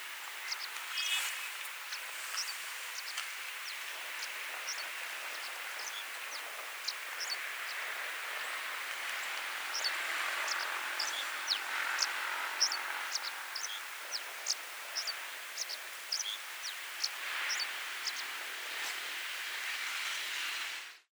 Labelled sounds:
Hellmayr's Pipit (Anthus hellmayri)
- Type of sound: song